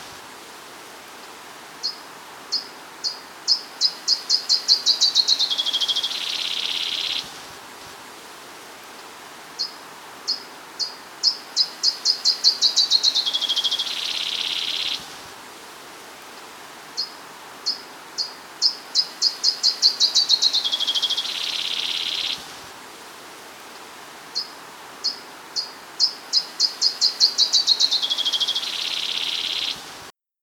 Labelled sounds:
Knysna Warbler (Bradypterus sylvaticus)
- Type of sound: song